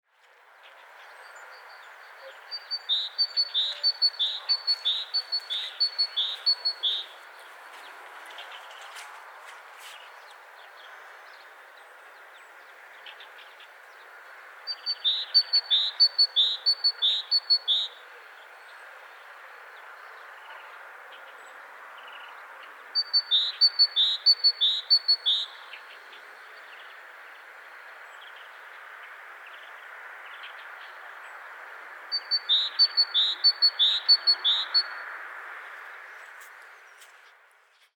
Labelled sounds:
Great Tit (Parus major)
- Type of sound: song
- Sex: male
- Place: Mława (near Mlawa), Mława County, Masovian Voivodeship, Poland
- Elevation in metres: 140
- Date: 2016-04-05 17:00
- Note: Same bird XC310675, XC310676, XC310677, XC310679